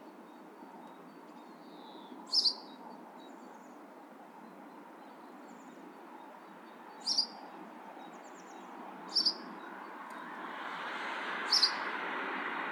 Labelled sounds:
House Sparrow (Passer domesticus)
- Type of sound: call